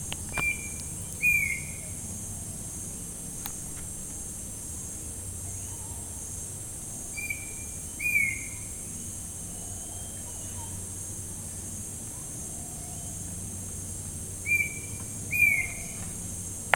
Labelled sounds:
Chestnut-backed Antbird (Poliocrania exsul)
- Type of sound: song
- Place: La Selva Biological Station, Costa Rica
- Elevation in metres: 60
- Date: 2018-03-12 15:30